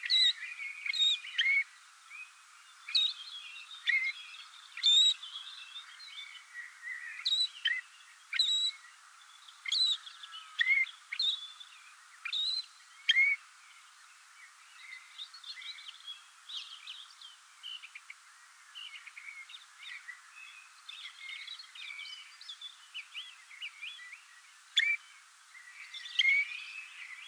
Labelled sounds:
Great Grey Shrike (Lanius excubitor)